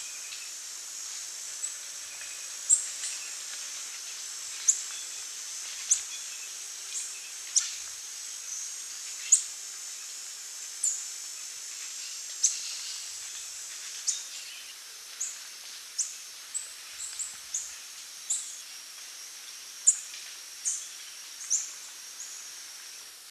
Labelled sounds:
Red-necked Tanager (Tangara cyanocephala)
- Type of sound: call